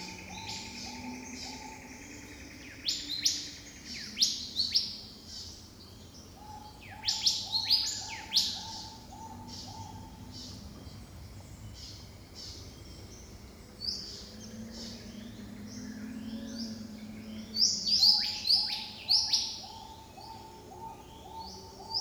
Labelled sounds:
Australian Golden Whistler (Pachycephala pectoralis)
- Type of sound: call